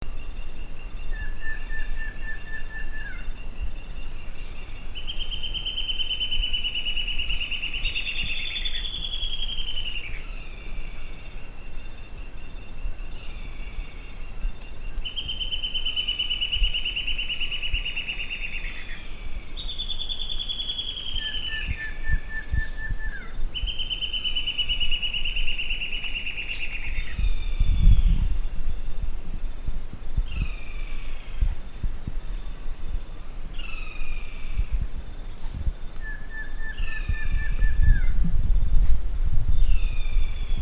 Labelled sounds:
White-browed Antbird (Myrmoborus leucophrys)
- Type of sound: couple song
- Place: Ramal Icuriã, Assis Brasil, Acre, Brazil
- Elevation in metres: 320
- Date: 2013-06-26 07:30